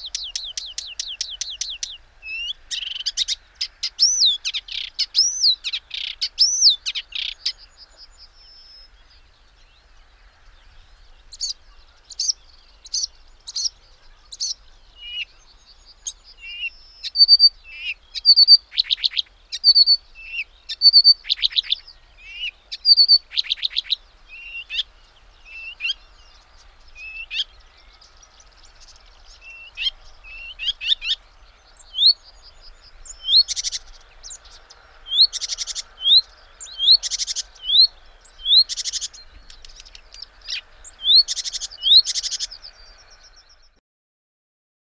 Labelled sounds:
Blyth's Reed Warbler (Acrocephalus dumetorum)
- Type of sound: song